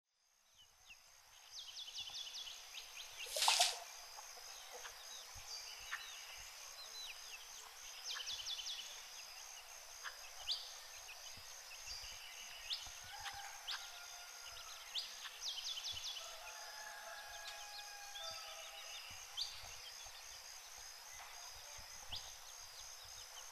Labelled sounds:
Chestnut-headed Oropendola (Psarocolius wagleri)
- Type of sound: call
- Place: El Manzano, Chalatenango, El Salvador
- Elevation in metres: 1200
- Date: 2016-06-05 07:30
- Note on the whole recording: A perched bird, taking care of a nesting colony. Amplified recording